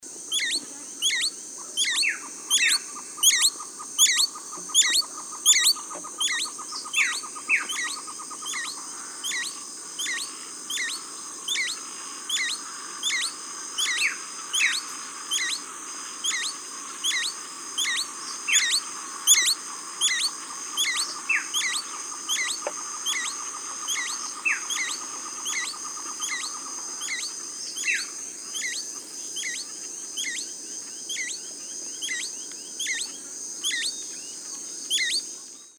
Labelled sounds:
Cinereous Becard (Pachyramphus rufus)
- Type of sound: song
- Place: Parque Nacional da Amazônia, Brazil
- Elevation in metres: 90
- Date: 2000-09-03 17:13
- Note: Beside Rodovia Transamazônica, 3 km e of Uruá - terra firme forest edge - natural song of male, in 7-8m tree beside road